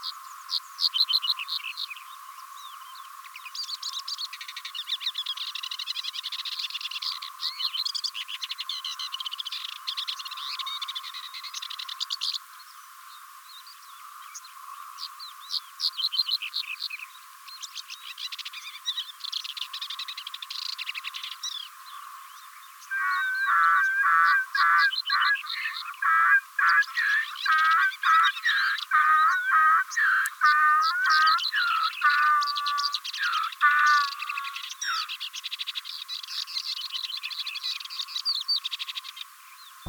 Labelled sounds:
Sykes's Warbler (Iduna rama)
- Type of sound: song